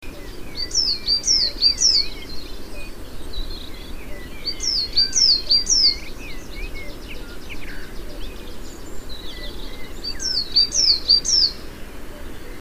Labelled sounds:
Coal Tit (Periparus ater)
- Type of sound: song
- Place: F65 - GEDRE, Ayrues, France
- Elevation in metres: 1200
- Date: 2010-05-29